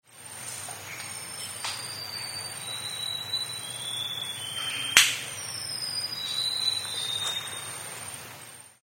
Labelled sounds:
Golden-bellied Gerygone (Gerygone sulphurea)
- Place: Can Gio Forest Park, Vietnam
- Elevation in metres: 0
- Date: 2008-10-19 13:00
- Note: Mangrove